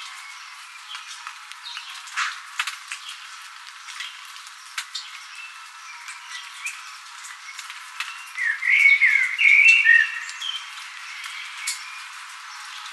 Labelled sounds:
Common Blackbird (Turdus merula)
- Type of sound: song